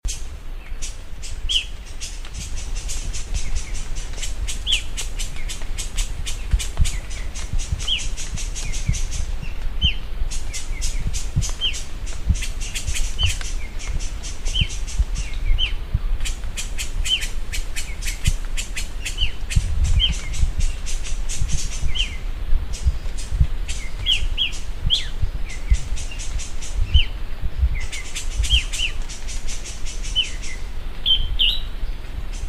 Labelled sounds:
Ferruginous Antbird (Drymophila ferruginea)
- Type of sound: song
- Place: Juquitiba, São Paulo, Brazil
- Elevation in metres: 700
- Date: 2011-04-06 06:30
- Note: FNJV 30263